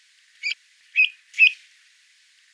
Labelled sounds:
Pied Avocet (Recurvirostra avosetta)
- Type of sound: call
- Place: Orbetello lagoon, Orbetello, Italy
- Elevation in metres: 0
- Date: 2012-02-12 13:00